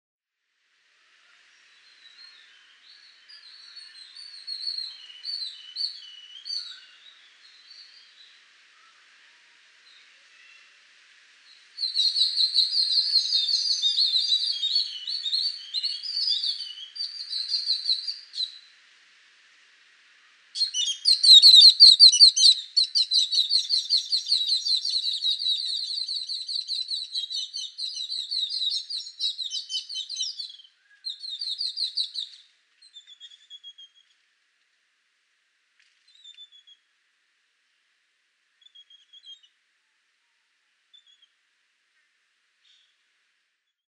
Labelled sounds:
Yellow-billed Babbler (Argya affinis)
- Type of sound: song
- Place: Kitulgala tea plantations, Sri Lanka
- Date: 2016-03-22 10:30